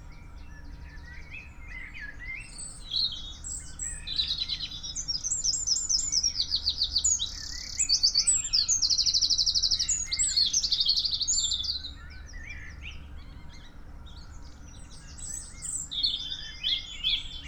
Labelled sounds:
Eurasian Wren (Troglodytes troglodytes)
- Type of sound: song